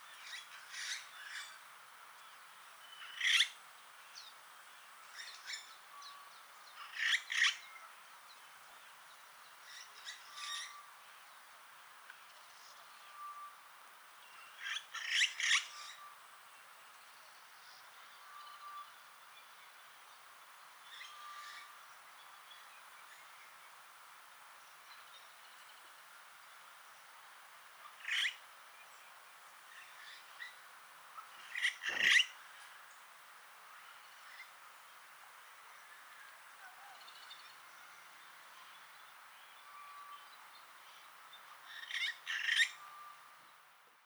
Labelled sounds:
Long-tailed Glossy Starling (Lamprotornis caudatus)
- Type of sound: call